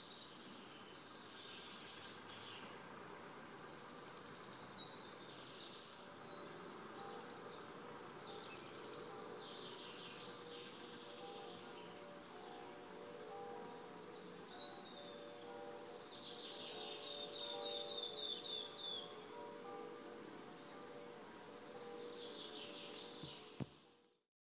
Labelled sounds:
Wood Warbler (Phylloscopus sibilatrix)
- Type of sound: song